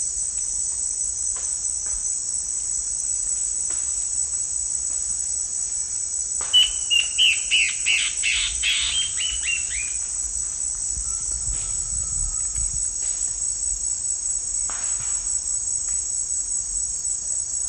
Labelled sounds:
Peruvian Warbling Antbird (Hypocnemis peruviana)
- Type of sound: song